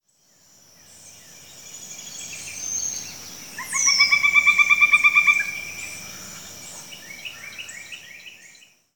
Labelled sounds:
Pileated Woodpecker (Dryocopus pileatus)
- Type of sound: call
- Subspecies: pileatus
- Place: Skidaway Island, Chatham County, GA USA, United States
- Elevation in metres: 0
- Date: 2019-06-01 09:30
- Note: Foraging and calling through mixed hardwoods and pine in a residential area of a coastal island